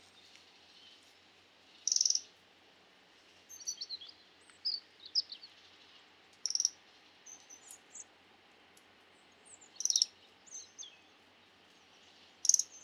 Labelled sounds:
Red-breasted Flycatcher (Ficedula parva)
- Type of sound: call
- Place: Arrondissement de Quimper (near Île-de-Sein), Finistère, Bretagne, France
- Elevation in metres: 10
- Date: 2023-10-08 19:00